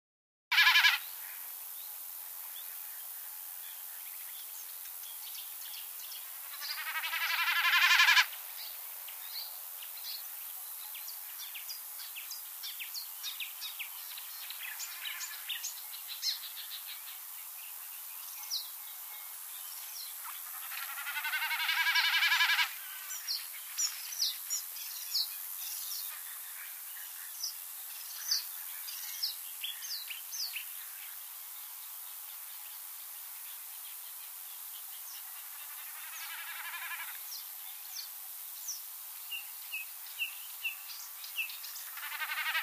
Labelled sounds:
Common Snipe (Gallinago gallinago)
- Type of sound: flight call, instrumental flight call
- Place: Murnauer Moos, Ramsach W Ähndl, near Murnau am Staffelsee, Garmisch-Partenkirchen, Oberbayern, Bayern, Germany
- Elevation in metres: 600
- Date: 2018-06-15 08:27